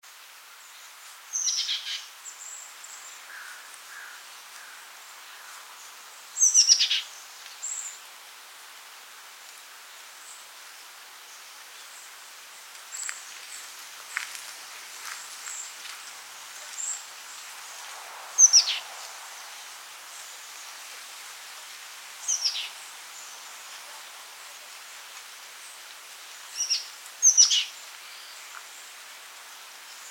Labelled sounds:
Oak Titmouse (Baeolophus inornatus)
- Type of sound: call
- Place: Picchetti Ranch Open Space Preserve, Santa Clara, California, United States
- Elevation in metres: 240
- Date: 2012-09-09 09:41